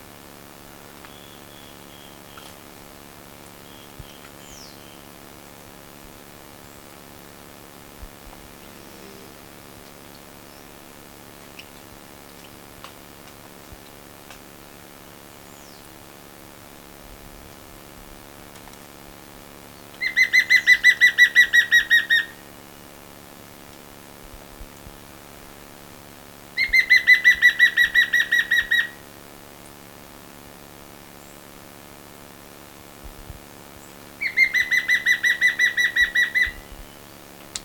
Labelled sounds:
Western Fire-eye (Pyriglena maura)
- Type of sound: song